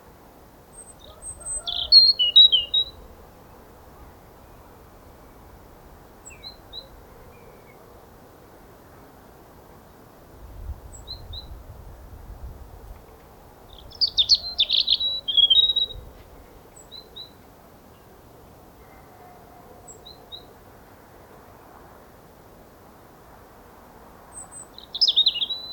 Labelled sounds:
European Robin (Erithacus rubecula)
- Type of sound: song